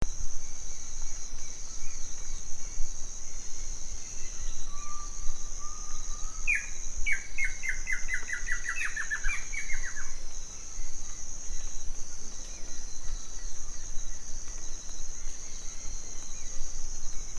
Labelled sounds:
White-lined Antbird (Myrmoborus lophotes)
- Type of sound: song
- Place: Ramal Icuriã, Assis Brasil, Acre, Brazil
- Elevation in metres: 320
- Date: 2013-06-26 07:00